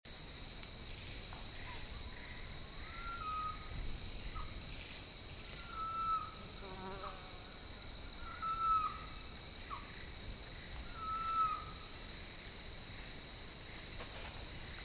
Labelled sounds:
Pavonine Quetzal (Pharomachrus pavoninus)
- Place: PNN Chiribiquete, sararamano, Colombia
- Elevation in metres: 350
- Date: 2000-01-04